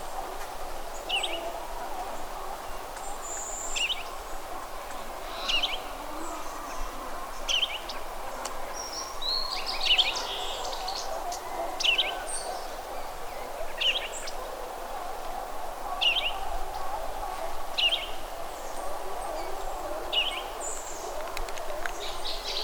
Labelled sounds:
Purple Finch (Haemorhous purpureus)
- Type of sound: call